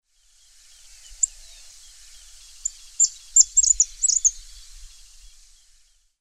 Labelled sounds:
Cattle Tyrant (Machetornis rixosa)
- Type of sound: song
- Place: San Javier-Arrocera Carlen, Santa Fe, Argentina
- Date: 2005-11-03